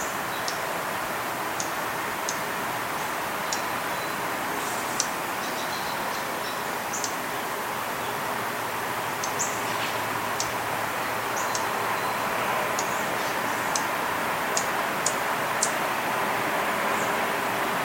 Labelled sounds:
Dark-eyed Junco (Junco hyemalis)
- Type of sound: call